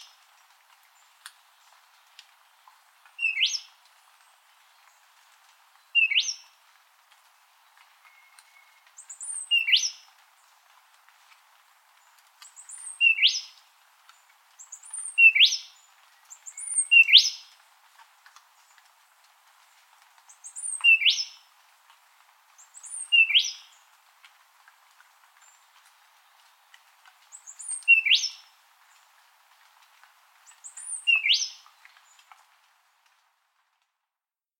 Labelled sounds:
Grey-breasted Wood Wren (Henicorhina leucophrys)
- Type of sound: song